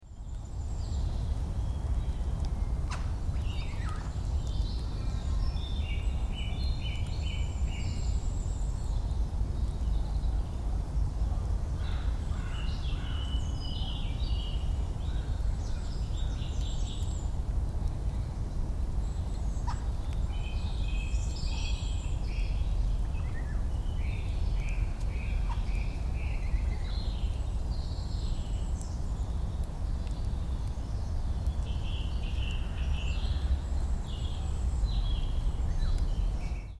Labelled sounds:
Eurasian Golden Oriole (Oriolus oriolus)
- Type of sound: call, song
- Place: Sisalde, Ames, A Coruña, Galicia, Spain
- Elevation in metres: 30
- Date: 2014-04-03 11:00